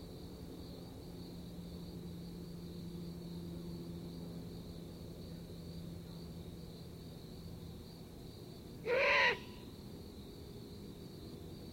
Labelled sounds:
Great Horned Owl (Bubo virginianus)
- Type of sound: begging call